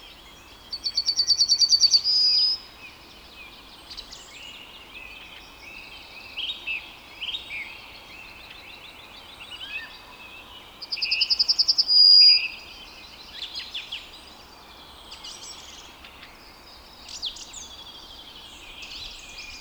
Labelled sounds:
Yellowhammer (Emberiza citrinella)
- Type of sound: song